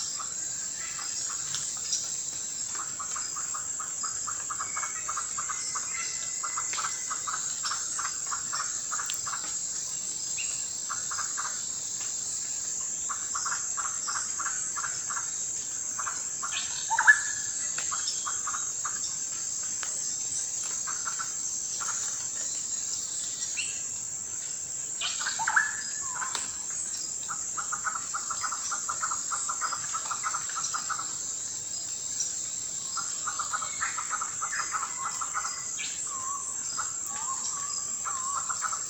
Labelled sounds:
Song Wren (Cyphorhinus phaeocephalus)
- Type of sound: song